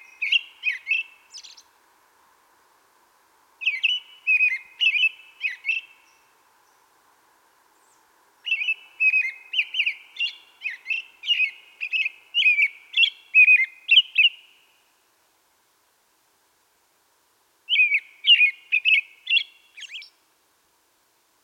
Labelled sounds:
American Robin (Turdus migratorius)